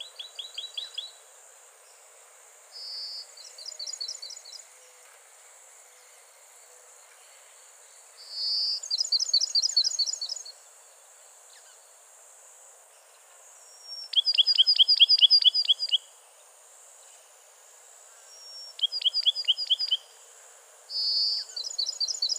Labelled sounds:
Bachman's Sparrow (Peucaea aestivalis)